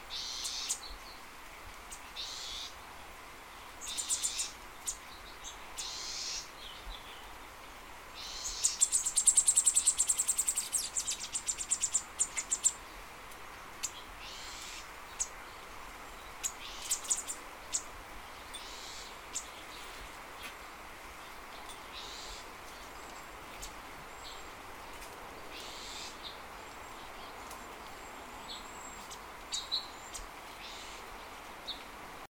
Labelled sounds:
American Yellow Warbler (Setophaga aestiva)
- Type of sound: call